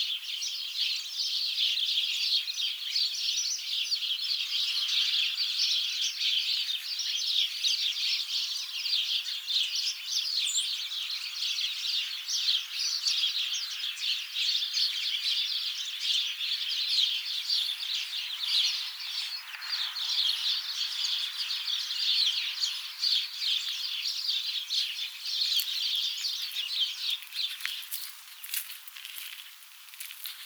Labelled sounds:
House Sparrow (Passer domesticus)
- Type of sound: call